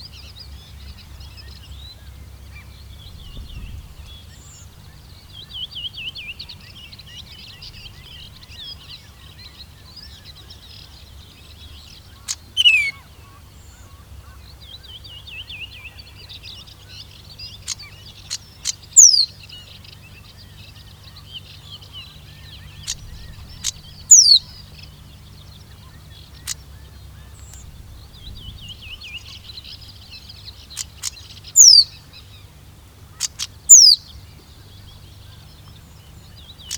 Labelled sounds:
Sedge Warbler (Acrocephalus schoenobaenus)